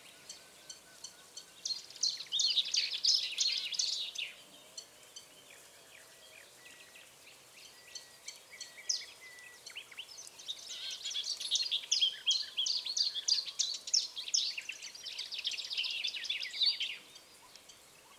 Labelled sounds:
Common Chiffchaff (Phylloscopus collybita)
- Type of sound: song